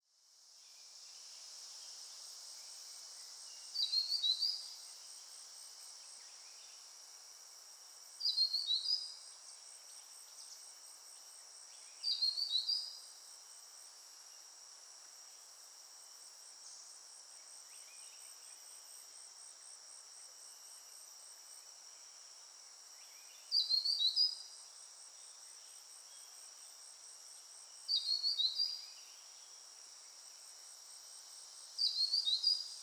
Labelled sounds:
Grey-headed Canary-flycatcher (Culicicapa ceylonensis)
- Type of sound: song
- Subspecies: antioxantha
- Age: adult
- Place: Gunung Nuang Recreational Forest, Hulu Langat District (near Hulu Langat), Selangor, Malaysia
- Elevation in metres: 160
- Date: 2022-07-17 09:30